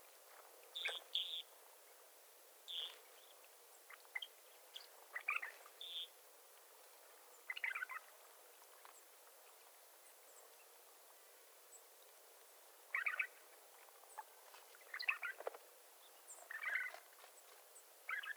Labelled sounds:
Loggerhead Shrike (Lanius ludovicianus)
- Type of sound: song